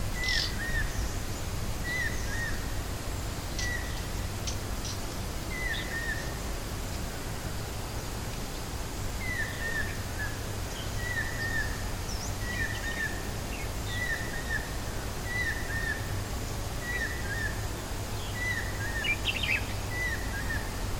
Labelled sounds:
Stork-billed Kingfisher (Pelargopsis capensis)
- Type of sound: aberrant, call
- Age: adult
- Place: Bangabandhu Sheikh Mujib Safari Park, Chakaria Upazila (near Chabagan), Cox's Bazar District, Chittagong Division, Bangladesh
- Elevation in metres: 15
- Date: 2020-12-09 08:00
- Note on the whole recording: 2:12